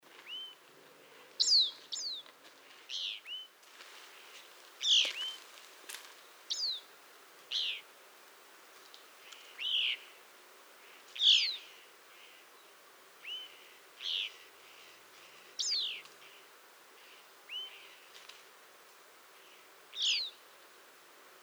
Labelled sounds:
Hooded Grosbeak (Hesperiphona abeillei)
- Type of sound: begging call, call
- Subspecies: pallida
- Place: Mesa de Arturo area, above Urique, Chihuahua, Mexico
- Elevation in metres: 2100
- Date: 2013-08-12 12:37
- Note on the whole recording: two adult males are the birds in view, now up in trees above the berry bushes; sounds like begging continuing in bushes below